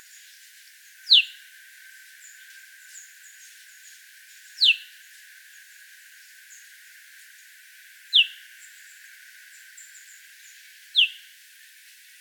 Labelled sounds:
Elegant Euphonia (Chlorophonia elegantissima)
- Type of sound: call
- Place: Agua Zarca, San Luis Potosi, Mexico
- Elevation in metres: 2000
- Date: 2005-12-31 12:00
- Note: Same male as in my other cut from this locale